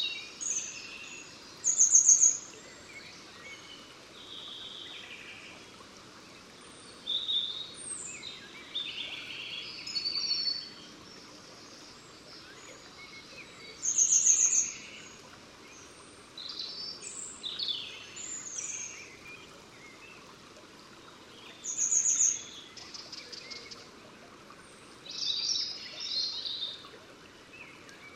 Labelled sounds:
Grey Wagtail (Motacilla cinerea)
- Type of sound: song